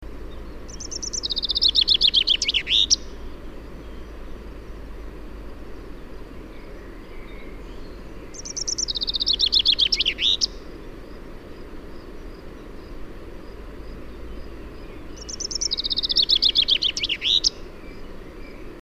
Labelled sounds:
Common Chaffinch (Fringilla coelebs)
- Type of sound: song
- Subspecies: coelebs
- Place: F65 - VILLELONGUE, Ortiac, France
- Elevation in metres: 750
- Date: 2010-06-17